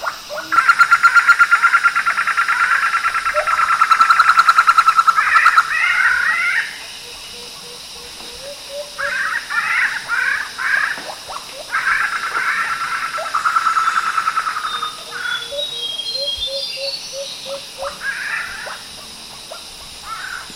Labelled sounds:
Black Laughingthrush (Melanocichla lugubris)